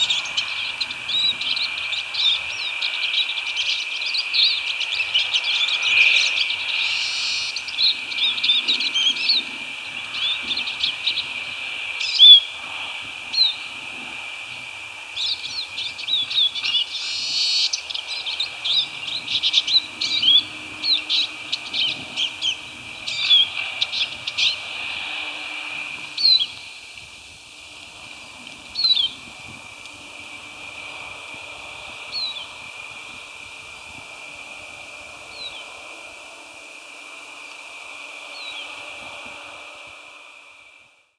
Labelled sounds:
Eurasian Siskin (Spinus spinus)